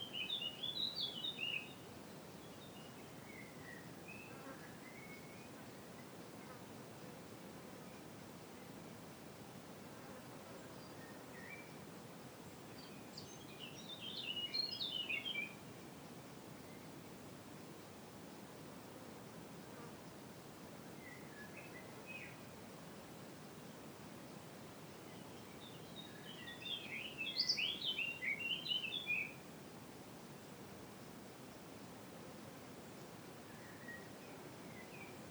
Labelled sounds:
Eurasian Blackcap (Sylvia atricapilla)